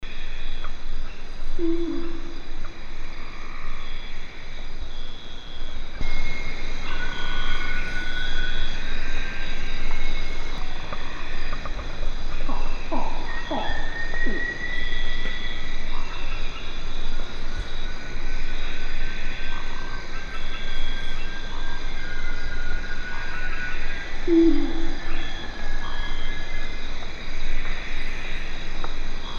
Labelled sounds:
Papuan Eagle (Harpyopsis novaeguineae)
- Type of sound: song
- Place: Keki Lodge area, Madang Province, Papua New Guinea
- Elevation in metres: 850
- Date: 2015-07-31 05:58
- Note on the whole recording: This bird was first heard from at least 700m distant, before it was light (the beginning of dawn), and the recording was made from an estimated 200m